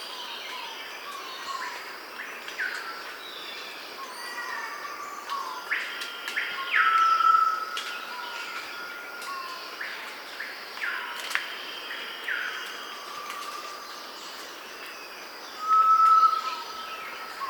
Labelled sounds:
Grey Tinamou (Tinamus tao)
- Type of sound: song